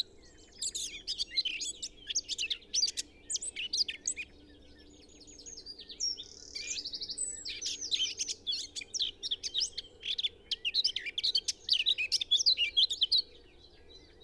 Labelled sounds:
Eurasian Blackcap (Sylvia atricapilla)
- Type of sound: song